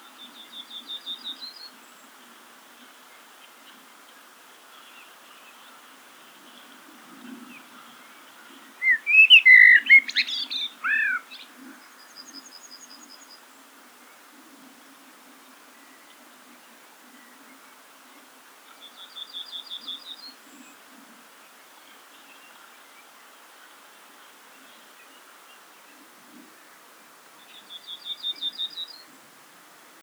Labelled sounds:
Common Blackbird (Turdus merula)
- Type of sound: song